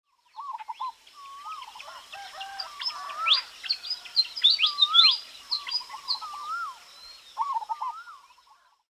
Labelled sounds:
Malaysian Pied Fantail (Rhipidura javanica)
- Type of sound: song
- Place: Ang Trapeang Thmaw, Cambodia
- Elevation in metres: 100